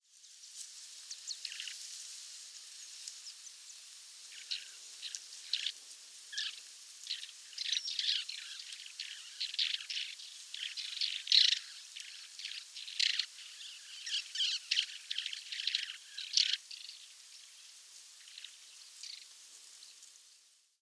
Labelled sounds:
Mediterranean Short-toed Lark (Alaudala rufescens)
- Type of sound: flight call
- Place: Bajo Guadalquivir (near Caserío la Algaida), Cádiz, Andalucía, Spain
- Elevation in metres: 0
- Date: 2021-11-17 17:00